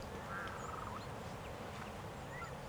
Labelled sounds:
Red-throated Loon (Gavia stellata)
- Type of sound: call
- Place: Carolles, Manche, Normandie, France
- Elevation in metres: 40
- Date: 2021-11-10 10:00